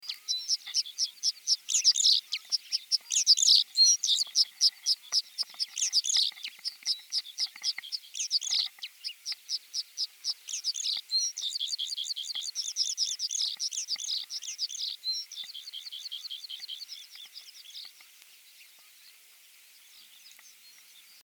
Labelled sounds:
Blyth's Pipit (Anthus godlewskii)
- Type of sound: song, song flight
- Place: Alyas Park Lake, Ulziit, Övörkhangai, Mongolia
- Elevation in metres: 1700
- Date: 2017-06-01 11:04